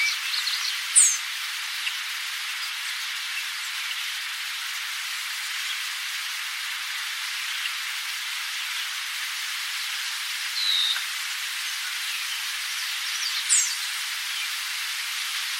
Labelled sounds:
LeConte's Sparrow (Ammospiza leconteii)
- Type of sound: flight call
- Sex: male
- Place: Arkola Rd., Kelsey Township, Sax-Zim Bog, St. Louis County, Minnesota, United States
- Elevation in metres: 400
- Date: 2016-05-29 10:00
- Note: Bird making long, high-pitched "seeet" calls (elsewhere described as "flight call", although this bird was making the call while on the ground). At least two other singing males also heard within this same wet meadow, although probably other individuals present. Amplification, low and high pass filters used in Audacity to reduce background noise. Same individual as recordings XC320940, XC320943, XC320944, and XC320945. Not sure which icterid species calling in background